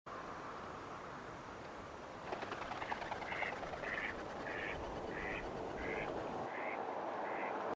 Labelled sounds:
Mallard (Anas platyrhynchos)
- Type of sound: flight call
- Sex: male
- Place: dehesa de abajo, puebla del río, sevilla, andalucía, Spain
- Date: 2015-05-06
- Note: Esta reserva concertada consta de una gran laguna rodeada de vegetación riparia y con una isleta en el centro, una zona abierta y zonas arboladas cubiertas de pinos y acebuches. En el lugar se encuentra la mayor colonia de Ciconia Ciconia sobre acebuche que existe en Europa